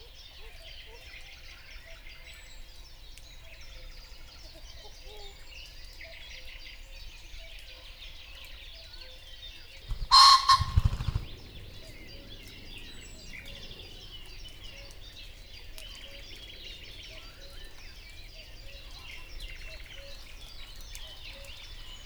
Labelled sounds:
Common Pheasant (Phasianus colchicus)
- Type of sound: song